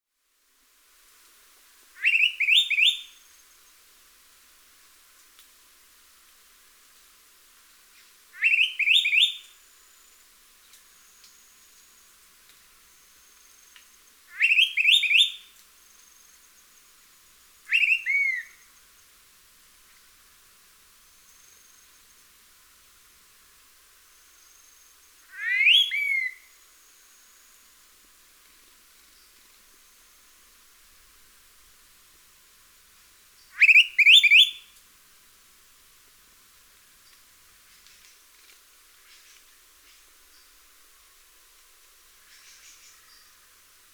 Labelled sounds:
Helmeted Manakin (Antilophia galeata)
- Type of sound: song
- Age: adult
- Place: Lençóis, Bahia, Brazil
- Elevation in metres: 340
- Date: 2020-06-20 08:30